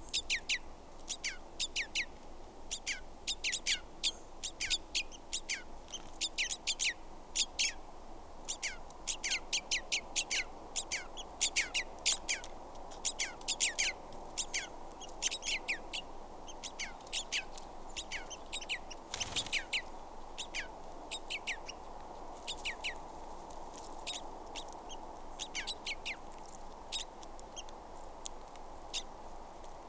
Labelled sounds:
Parrot Crossbill (Loxia pytyopsittacus)